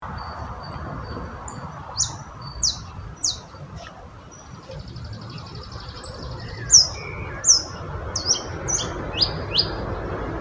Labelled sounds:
Rusty-crowned Ground Sparrow (Melozone kieneri)
- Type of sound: song
- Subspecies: rubricata
- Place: Botanical Garden UNAM, Mexico
- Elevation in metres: 2300
- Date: 2019-06-07 08:06
- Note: Traffic noise in background slightly reduced